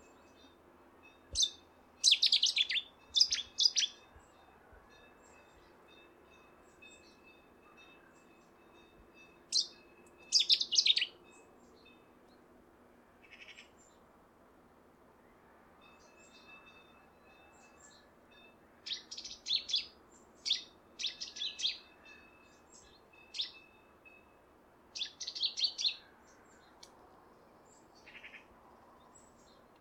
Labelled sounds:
Cetti's Warbler (Cettia cetti)
- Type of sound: song